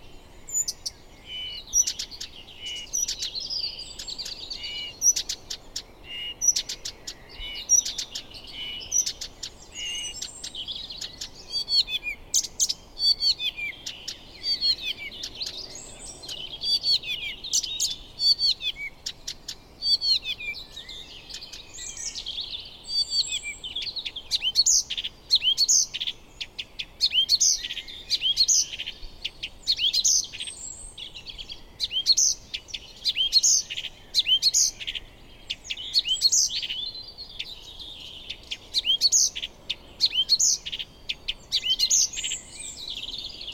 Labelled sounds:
Blyth's Reed Warbler (Acrocephalus dumetorum)
- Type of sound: song